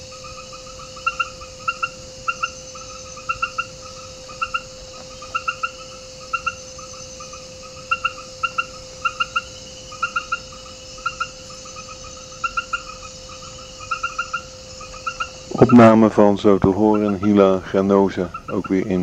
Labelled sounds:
Boana cinerascens